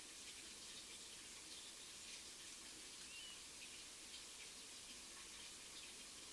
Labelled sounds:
European Golden Plover (Pluvialis apricaria)
- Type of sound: nocturnal flight call
- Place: West Ealing, Greater London, England, United Kingdom
- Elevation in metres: 40
- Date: 2021-10-15 03:26